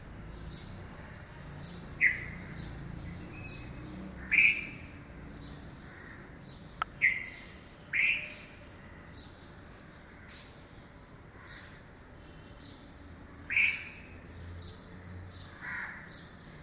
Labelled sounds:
Red-vented Bulbul (Pycnonotus cafer)
- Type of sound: song